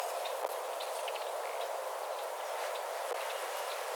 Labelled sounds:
Ruddy Duck (Oxyura jamaicensis)
- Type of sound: song
- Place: Lyndhurst, Bergen County, New Jersey, United States
- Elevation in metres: 0
- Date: 2022-04-15 08:30